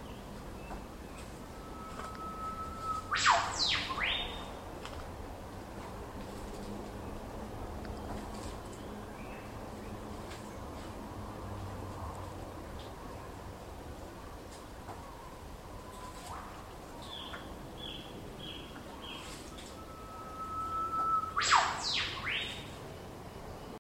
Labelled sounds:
Eastern Whipbird (Psophodes olivaceus)